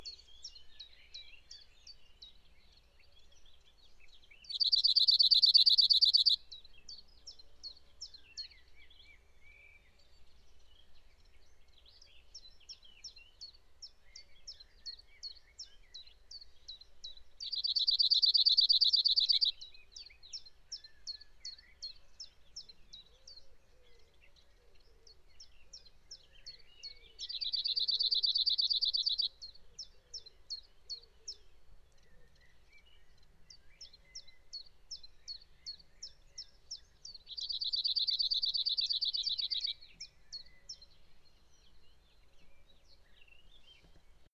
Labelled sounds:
Cirl Bunting (Emberiza cirlus)
- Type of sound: song
- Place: Oberrotweil, Kaiserstuhl, Freiburg, Baden-Württemberg, Germany
- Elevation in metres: 240
- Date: 2022-05-15 07:55